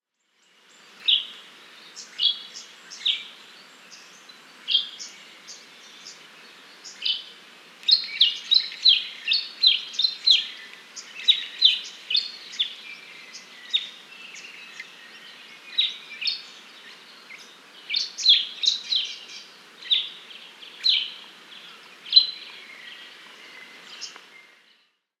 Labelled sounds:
Western Spinebill (Acanthorhynchus superciliosus)
- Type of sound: call, song
- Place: Tomingley Rd, Dryandra Woodland, Western Australia, Australia
- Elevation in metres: 340
- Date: 2017-07-25 08:30